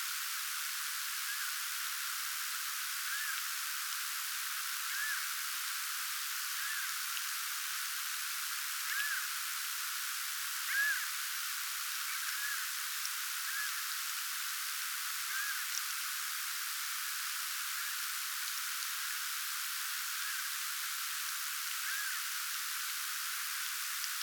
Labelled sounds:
Mediterranean Gull (Ichthyaetus melanocephalus)
- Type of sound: nocturnal flight call
- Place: Albussac, Corrèze, Nouvelle-Aquitaine, France
- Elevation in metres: 500
- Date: 2024-03-05 23:32
- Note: indéterminé